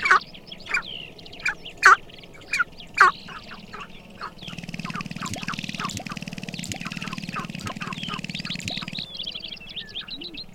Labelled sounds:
Sharp-tailed Grouse (Tympanuchus phasianellus)